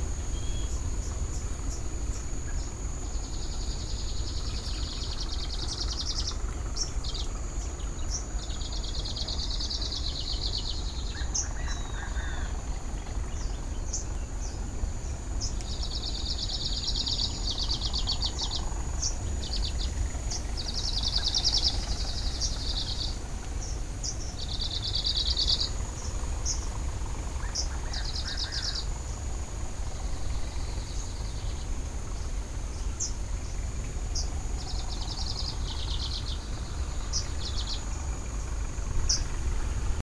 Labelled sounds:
Arctic Warbler (Phylloscopus borealis)